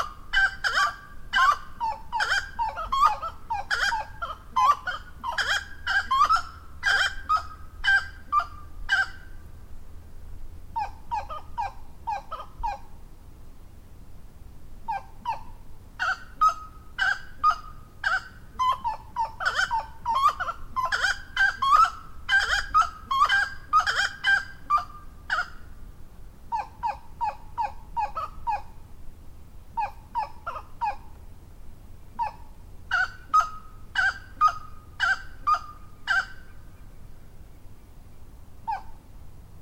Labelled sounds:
Grey-cowled Wood Rail (Aramides cajaneus)
- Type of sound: song